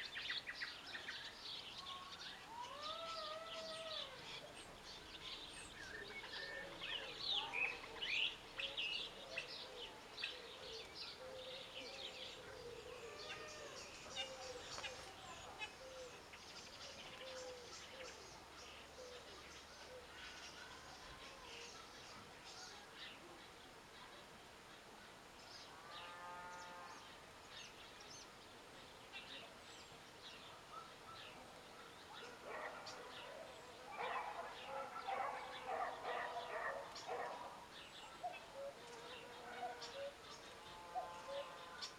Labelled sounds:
Song Thrush (Turdus philomelos)
- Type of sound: song